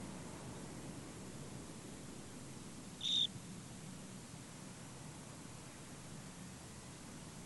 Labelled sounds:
Dunlin (Calidris alpina)
- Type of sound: nocturnal flight call
- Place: Tacumshin Lake (East End), County Wexford, Ireland
- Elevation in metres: 0
- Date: 2022-04-26 02:00